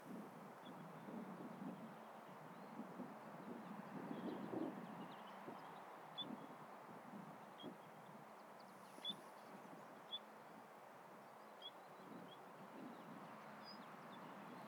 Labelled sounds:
Little Ringed Plover (Charadrius dubius)
- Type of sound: call, flight call
- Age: adult
- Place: Schoorl, Bergen, Noord-Holland, Netherlands
- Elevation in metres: 0
- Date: 2021-05-28 10:30